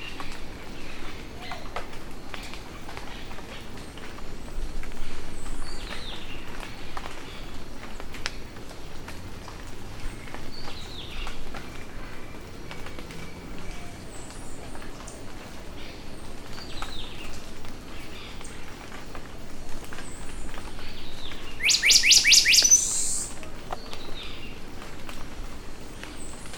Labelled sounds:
Puerto Rican Bullfinch (Melopyrrha portoricensis)
- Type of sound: song